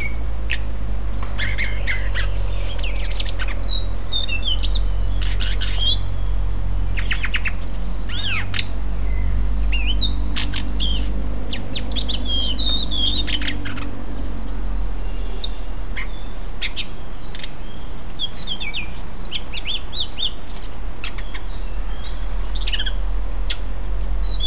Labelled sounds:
White-bellied Blue Robin (Sholicola albiventris)
- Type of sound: song